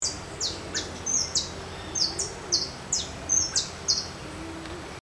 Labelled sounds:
Saffron Finch (Sicalis flaveola)
- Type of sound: canto na mata
- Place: Serra Caçador - Laurentino - Santa Catarina, Brazil
- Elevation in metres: 450
- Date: 2008-11-01 15:15